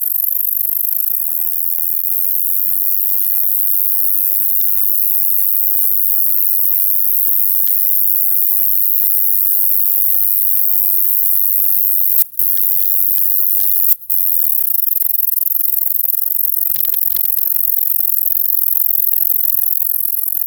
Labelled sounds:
Large Saw-tailed Bush-cricket (Polysarcus denticauda)
- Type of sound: calling song